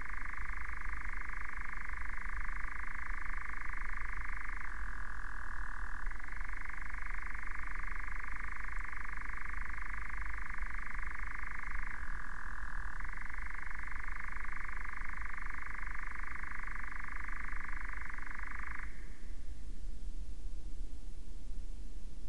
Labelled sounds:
European Nightjar (Caprimulgus europaeus)
- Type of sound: song